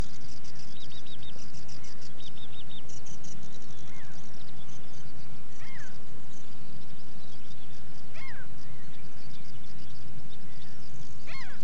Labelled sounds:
Mediterranean Gull (Ichthyaetus melanocephalus)
- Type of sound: flight call
- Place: Tacumshane, Wexford, County Wexford, Ireland
- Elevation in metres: 0
- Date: 2022-05-06 07:30